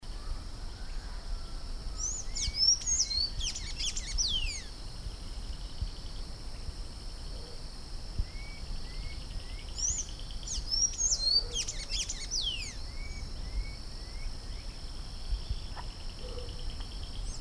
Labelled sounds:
Golden-chevroned Tanager (Thraupis ornata)
- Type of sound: song
- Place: Parque Nacional Itatiaia (Hotel Simon), Rio de Janeiro, Brazil
- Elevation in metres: 1080
- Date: 2004-02-20